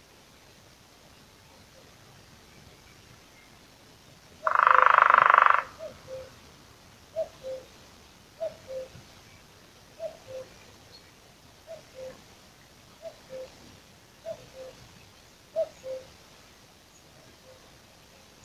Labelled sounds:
Lesser Spotted Woodpecker (Dryobates minor)
- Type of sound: drumming